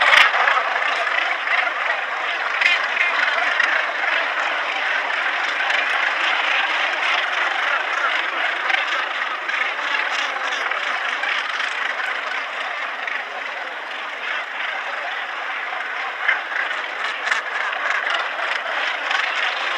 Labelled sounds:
Northern Gannet (Morus bassanus)
- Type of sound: call